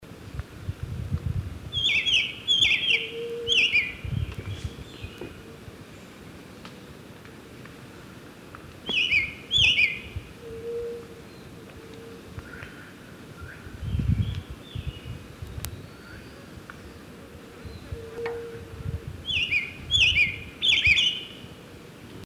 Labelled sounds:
Plumbeous-backed Thrush (Turdus reevei)
- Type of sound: song
- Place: Loja: Tambo Negro 10 km E Macará, Ecuador
- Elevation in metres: 650
- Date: 1991-03-09